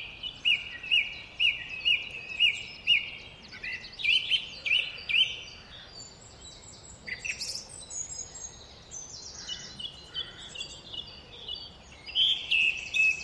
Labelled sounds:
Song Thrush (Turdus philomelos)
- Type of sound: song